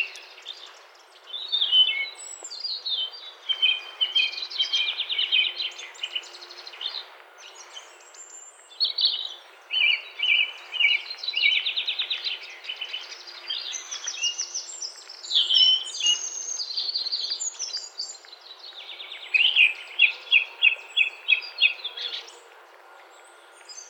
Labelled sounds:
Song Thrush (Turdus philomelos)
- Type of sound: song